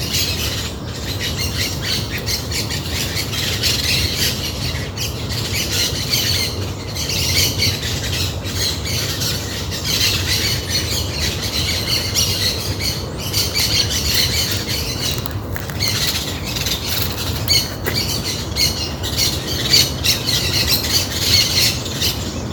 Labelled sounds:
Yellow-chevroned Parakeet (Brotogeris chiriri)
- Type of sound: song